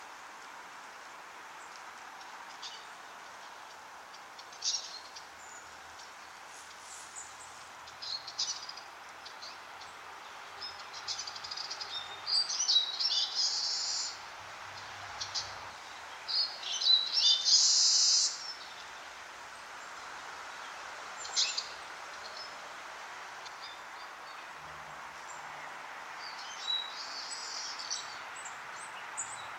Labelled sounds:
Eurasian Siskin (Spinus spinus)
- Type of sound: call
- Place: Centro Urbano de Santo Tirso, Porto, Portugal
- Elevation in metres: 70
- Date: 2024-03-14 10:15